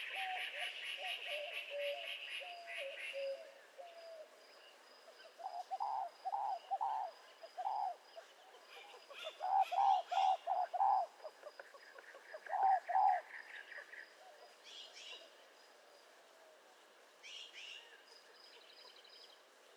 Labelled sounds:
Inca Dove (Columbina inca)